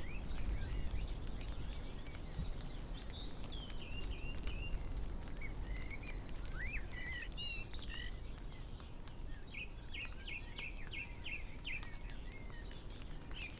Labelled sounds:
Common Blackbird (Turdus merula)
- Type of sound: song